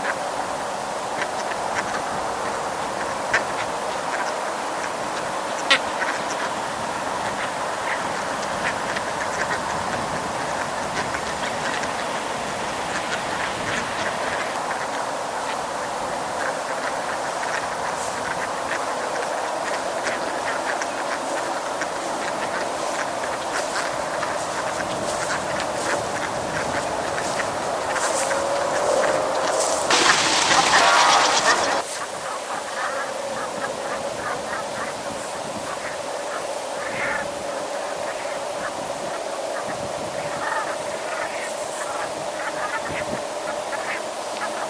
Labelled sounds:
Brant Goose (Branta bernicla)